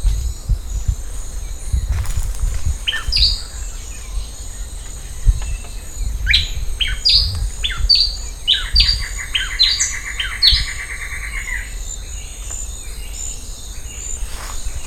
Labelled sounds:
Riverside Wren (Cantorchilus semibadius)
- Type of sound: song